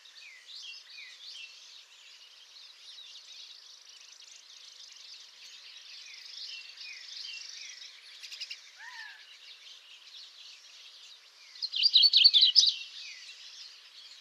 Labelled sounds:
Audubon's Warbler (Setophaga auduboni)